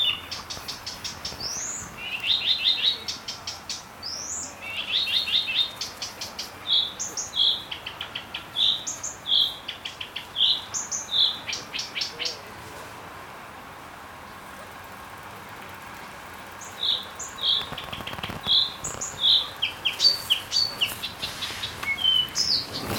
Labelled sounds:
Blyth's Reed Warbler (Acrocephalus dumetorum)
- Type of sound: song